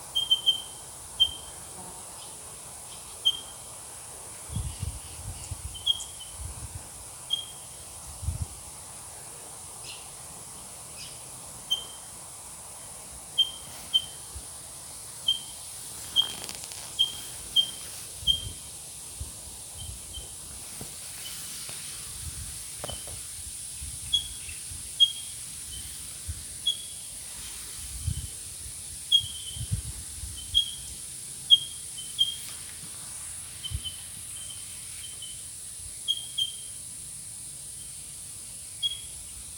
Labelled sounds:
White-throated Honeyeater (Melithreptus albogularis)
- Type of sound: call
- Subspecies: albogularis
- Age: adult
- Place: Charles Darwin National Park, Australia
- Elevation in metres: 10
- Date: 2022-12-03 10:20
- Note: contact call while foraging; another making same call in background